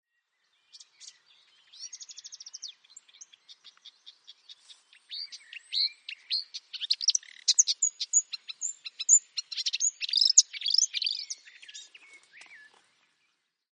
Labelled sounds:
Marsh Warbler (Acrocephalus palustris)
- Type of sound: song
- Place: Tilburg, Tilburg, Noord-Brabant, Netherlands
- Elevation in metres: 20
- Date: 2019-05-25 09:00